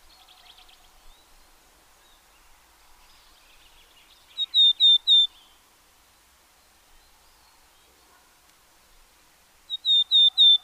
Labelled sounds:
Willow Tit (Poecile montanus)
- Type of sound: song